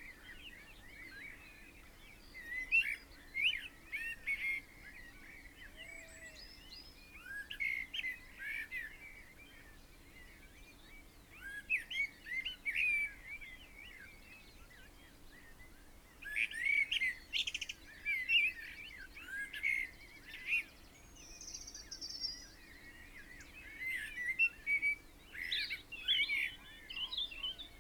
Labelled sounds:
Common Blackbird (Turdus merula)